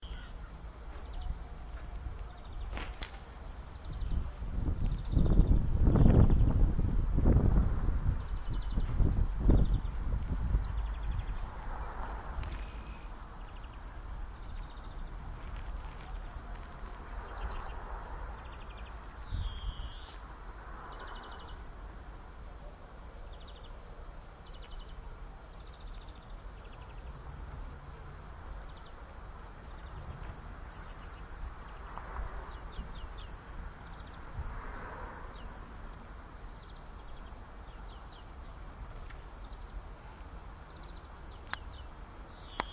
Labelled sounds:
European Greenfinch (Chloris chloris)
- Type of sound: song
- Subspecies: chloris
- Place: Gmina Kęty (near Kęty), Powiat oświęcimski, Małopolskie, Poland
- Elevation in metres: 280
- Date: 2022-03-10 11:55